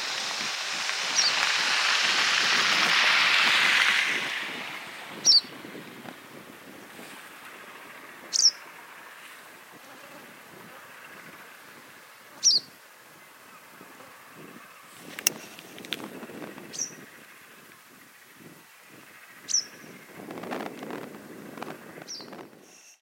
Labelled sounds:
Western Yellow Wagtail (Motacilla flava)
- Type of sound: call